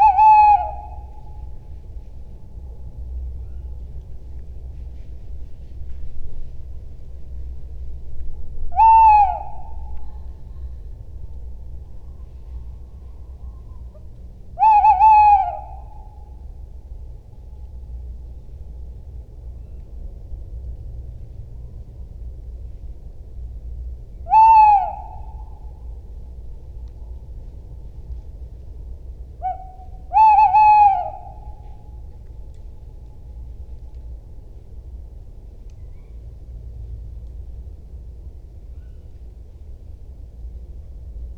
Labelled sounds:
Tawny Owl (Strix aluco)
- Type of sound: song